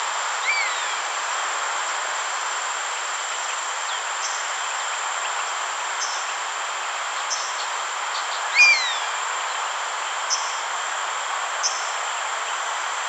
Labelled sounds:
Crested Honey Buzzard (Pernis ptilorhynchus)
- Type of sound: flight call
- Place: Mount Faber, Singapore
- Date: 2021-11-19 12:19